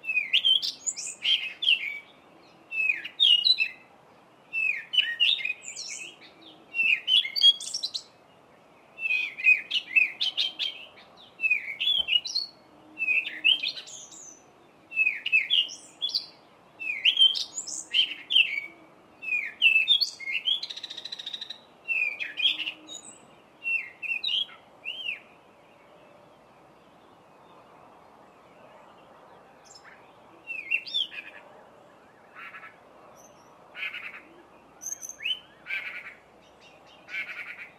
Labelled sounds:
Cape Robin-Chat (Cossypha caffra)
- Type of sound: song